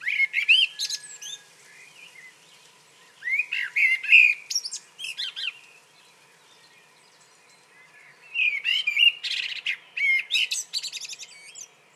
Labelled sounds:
Common Blackbird (Turdus merula)
- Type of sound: song